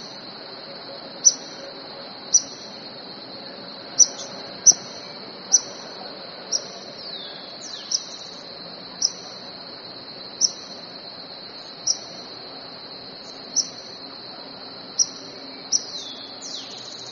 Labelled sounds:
Black Phoebe (Sayornis nigricans)
- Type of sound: song